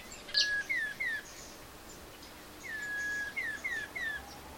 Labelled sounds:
Plain Laughingthrush (Pterorhinus davidi)
- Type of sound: call
- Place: Xining, Qinghai, China
- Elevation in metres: 2600
- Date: 2014-07-01 16:00